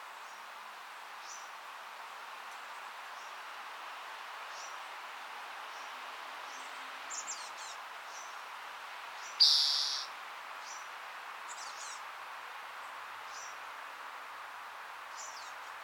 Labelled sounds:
Spotted Towhee (Pipilo maculatus)